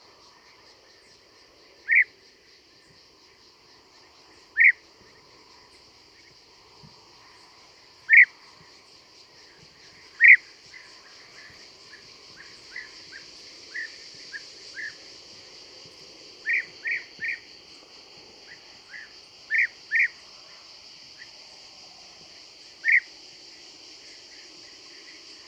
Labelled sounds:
European Bee-eater (Merops apiaster)
- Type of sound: call, flight call
- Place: Générac, Gard, Occitanie, France
- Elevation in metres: 90
- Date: 2017-07-22 20:30